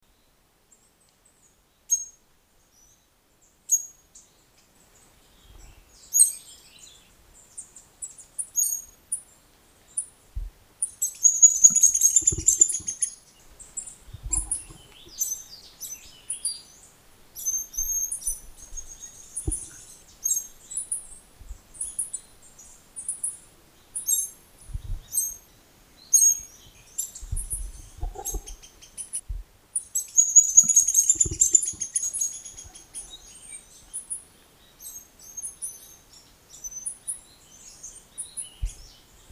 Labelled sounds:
White-tailed Tyrannulet (Mecocerculus poecilocercus)
- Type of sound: call, song
- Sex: female, male
- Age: adult
- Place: Mindo, Pichincha, Ecuador
- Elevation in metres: 2050
- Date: 2020-03-26 09:30